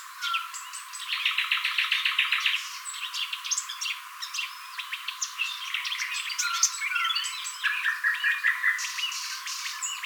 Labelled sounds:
Marsh Warbler (Acrocephalus palustris)